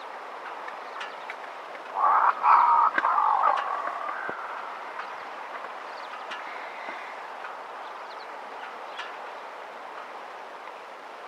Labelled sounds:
Cape Crow (Corvus capensis)
- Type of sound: call